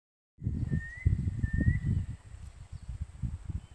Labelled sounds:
Uniform Crake (Amaurolimnas concolor)
- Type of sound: song
- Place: Parque Nacional Cerro Azul Meámbar-Sendero La Naturaleza, Honduras
- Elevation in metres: 550
- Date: 2018-02-17 09:30